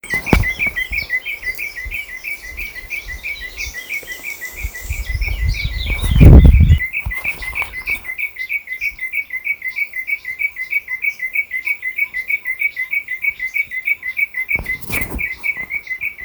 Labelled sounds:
Black-throated Apalis (Apalis jacksoni)
- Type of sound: duet
- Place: Kakindo, Missenyi, Kagera Region, Tanzania
- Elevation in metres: 1200
- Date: 2023-02-06 13:30